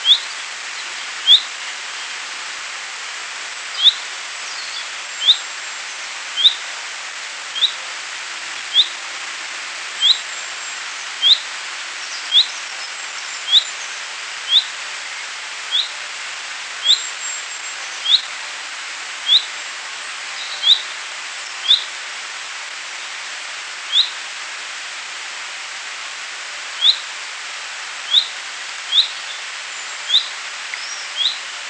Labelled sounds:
Common Chaffinch (Fringilla coelebs)
- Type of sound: call
- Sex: male
- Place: Flumenthal, Lebern, Solothurn, Switzerland
- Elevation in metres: 420
- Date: 2015-04-11 16:06